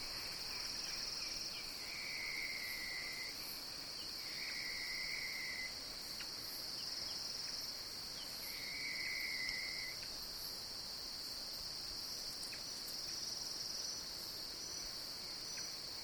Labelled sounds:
Moluccan Monarch (Symposiachrus bimaculatus)
- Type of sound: call
- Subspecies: bimaculatus
- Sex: male
- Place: Jalan Logging Besar, East Morotai, Morotai Island, North Maluku, Indonesia
- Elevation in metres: 800
- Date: 2014-07-02 15:00
- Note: Aggressive calls after playback. Soft calls at the end of the recording are unidentified